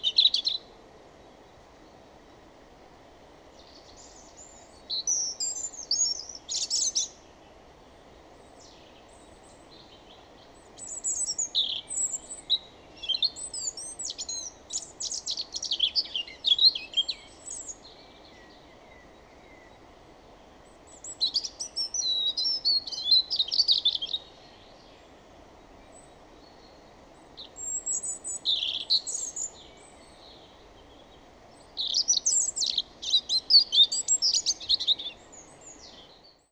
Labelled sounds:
European Robin (Erithacus rubecula)
- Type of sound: song